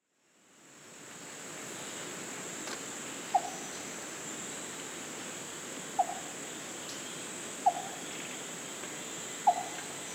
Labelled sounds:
Red-throated Barbet (Psilopogon mystacophanos)
- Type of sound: call
- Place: Trail to Krung Ching Waterfall, Khao Luang National Park, Thailand
- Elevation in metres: 300
- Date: 2016-04-20 09:00